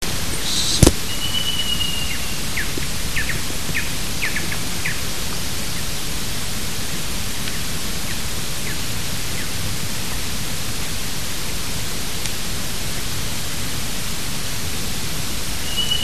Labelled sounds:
Slaty-crowned Antpitta (Grallaricula nana)
- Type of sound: Song
- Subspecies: hallsi
- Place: Lepipuerto, Serrania de los Yariguies, Colombia
- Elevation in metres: 2900